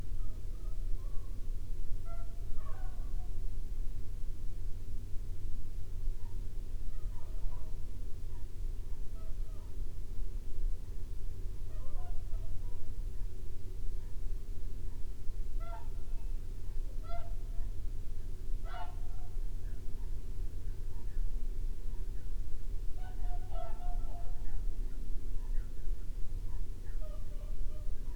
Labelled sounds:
Whooper Swan (Cygnus cygnus)
- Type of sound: nocturnal flight call
- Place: Minnertsga, Waadhoeke, Friesland, Netherlands
- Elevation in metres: 0
- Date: 2023-02-07 00:00